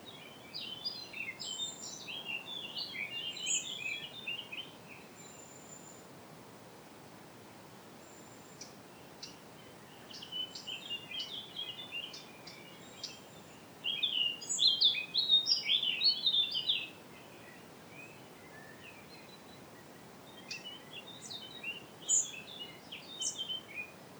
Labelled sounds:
Spotted Flycatcher (Muscicapa striata)